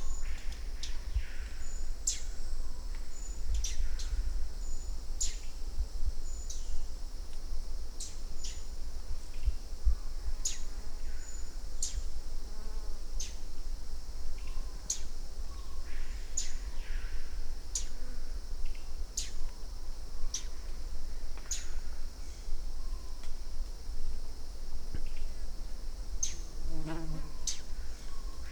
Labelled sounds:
Wedge-billed Woodcreeper (Glyphorynchus spirurus)
- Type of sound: call